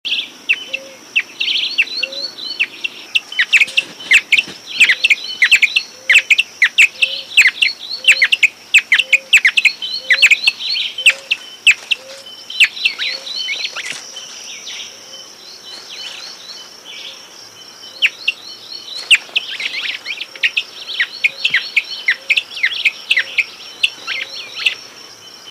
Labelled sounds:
Marsh Antwren (Formicivora acutirostris)
- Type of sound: song
- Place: Ponto da Jaqueira (road to Vila da Glória), Itapoá, SC, Brazil
- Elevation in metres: 8
- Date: 2009-01-04 19:40